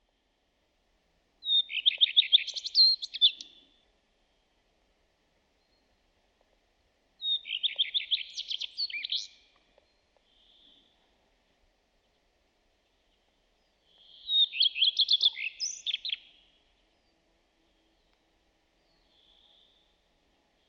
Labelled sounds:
Common Redstart (Phoenicurus phoenicurus)
- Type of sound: song
- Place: Gransjön, Vilhelmina Municipality, Västerbotten County, Sweden
- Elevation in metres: 550
- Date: 2022-06-08 05:00